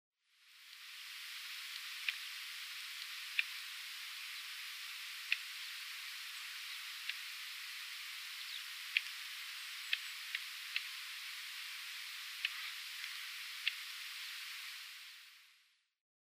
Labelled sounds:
Bluethroat (Luscinia svecica)
- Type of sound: Contact call
- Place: Texel - De Muy, Netherlands
- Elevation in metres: 5
- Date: 2011-10-01 09:40